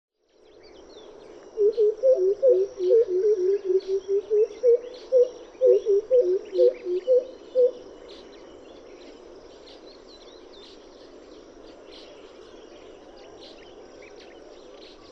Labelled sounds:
Blue-headed Coucal (Centropus monachus)
- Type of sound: song
- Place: Atewa Farmbush, Sagyimase, Ghana
- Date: 2022-03-12 06:30